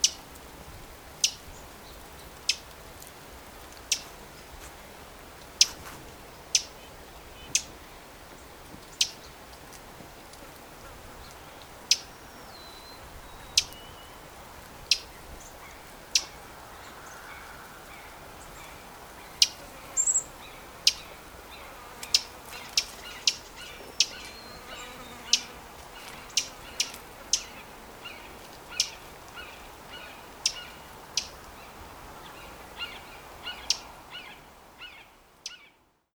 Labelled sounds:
Sooty Fox Sparrow (Passerella unalaschcensis)
- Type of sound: call